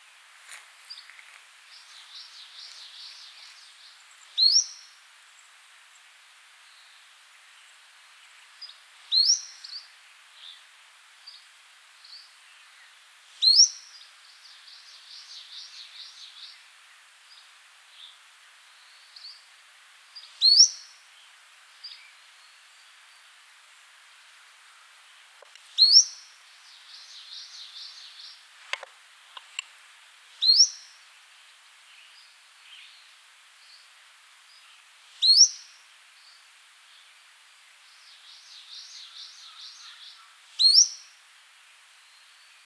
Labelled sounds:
Cordilleran Flycatcher (Empidonax occidentalis)
- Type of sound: position note